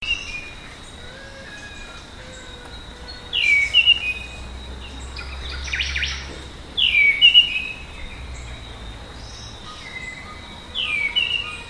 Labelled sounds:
Spotted Ground Thrush (Geokichla guttata)
- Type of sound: song
- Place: UMlalazi Local Municipality (near Eshowe), (South) Uthungulu DC, KwaZulu-Natal, South Africa
- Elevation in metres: 550
- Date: 2020-10-06 08:00